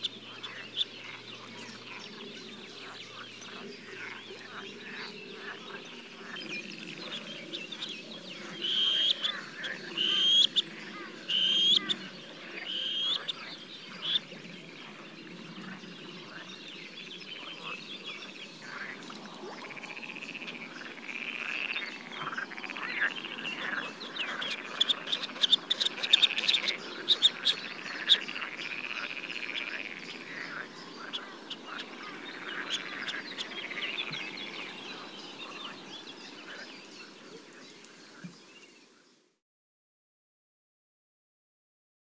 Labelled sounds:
Black-necked Grebe (Podiceps nigricollis)
- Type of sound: song